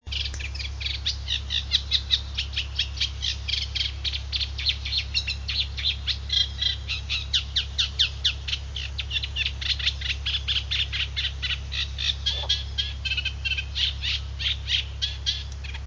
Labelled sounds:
Eurasian Reed Warbler (Acrocephalus scirpaceus)
- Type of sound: song
- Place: Pecq, Hainaut, Wallonia, Belgium
- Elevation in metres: 10
- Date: 2013-07-05 11:30